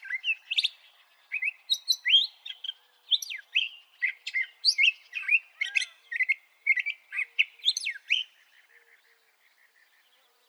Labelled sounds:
Curve-billed Thrasher (Toxostoma curvirostre)
- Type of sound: song